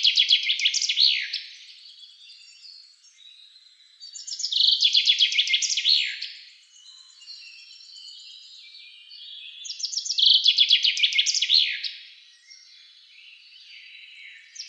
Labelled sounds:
Common Chaffinch (Fringilla coelebs)
- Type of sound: song